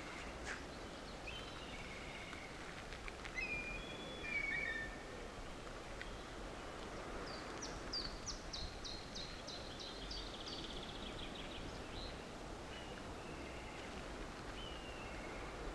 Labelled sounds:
Black Kite (Milvus migrans)
- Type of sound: flight call